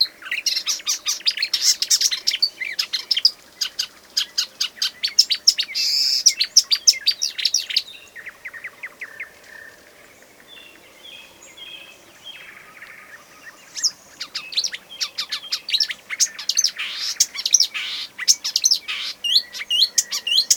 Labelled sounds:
Marsh Warbler (Acrocephalus palustris)
- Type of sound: song